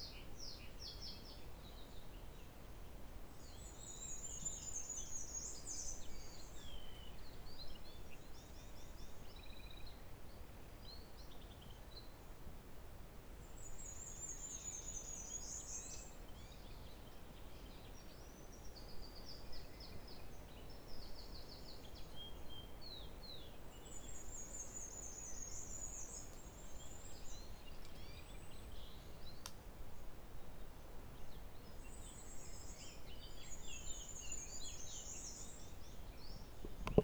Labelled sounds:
Goldcrest (Regulus regulus)
- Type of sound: song